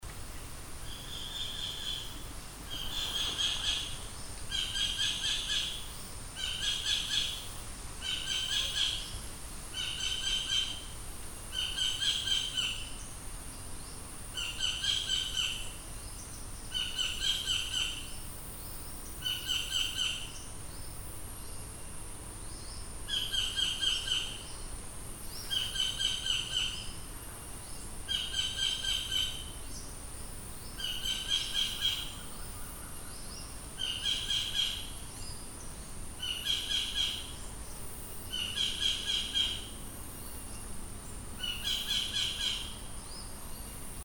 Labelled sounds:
Collared Kingfisher (Todiramphus chloris)
- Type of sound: call
- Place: Mantanani Resort, Pulau Mantanani Besar, Sabah, Borneo, Malaysia
- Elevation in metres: 0
- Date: 2009-03-30 07:35
- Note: Along trail through coconut plantation near Mantanani Resort